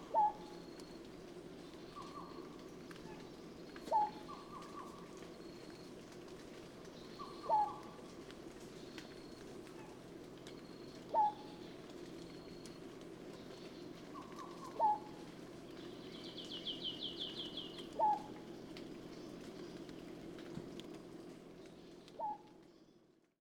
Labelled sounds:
Rufous-headed Ground Roller (Atelornis crossleyi)
- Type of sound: song